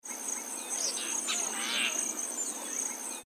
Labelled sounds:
White-shouldered Black Tit (Melaniparus guineensis)
- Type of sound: call, flight call
- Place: Ntoroko, Ntoroko, Western Region, Uganda
- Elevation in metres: 650
- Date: 2015-03-06 16:15
- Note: Two individuals chasing each other (see: XC268109). Habitat: shrubland, acacia savanna